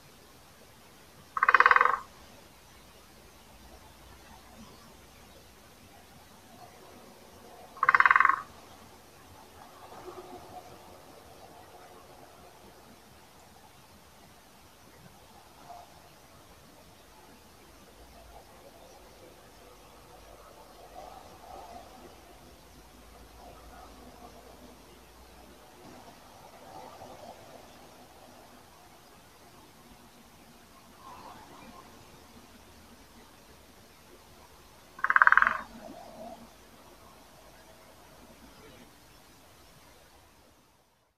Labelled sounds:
Great Spotted Woodpecker (Dendrocopos major)
- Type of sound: drumming